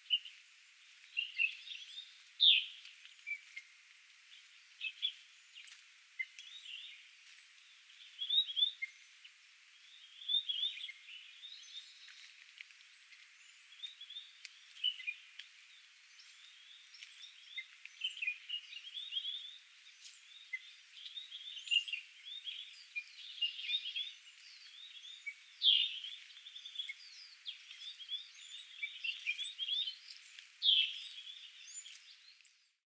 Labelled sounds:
Long-tailed Minivet (Pericrocotus ethologus)
- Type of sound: song